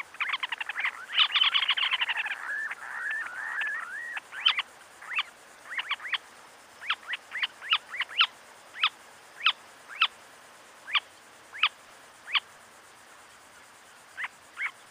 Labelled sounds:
Semipalmated Plover (Charadrius semipalmatus)
- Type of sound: call